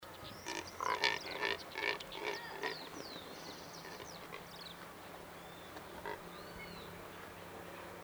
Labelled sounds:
Neotropic Cormorant (Nannopterum brasilianum)
- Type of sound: Typical call
- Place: Periferias de la poblacion de Miramar, Miramar, Buenos Aires, Argentina
- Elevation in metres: 2
- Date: 2010-01-25